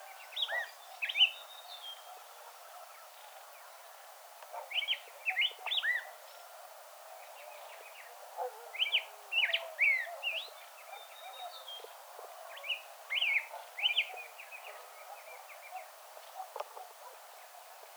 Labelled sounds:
Golden Grosbeak (Pheucticus chrysogaster)
- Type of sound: song
- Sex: male
- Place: Vilcabamba, Loja, Ecuador
- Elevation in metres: 1600
- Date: 2023-03-24 08:00